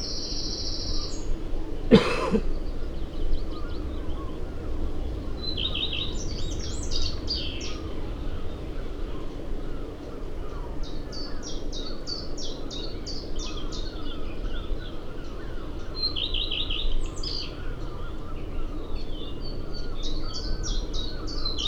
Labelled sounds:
Common Redstart (Phoenicurus phoenicurus)
- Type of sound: song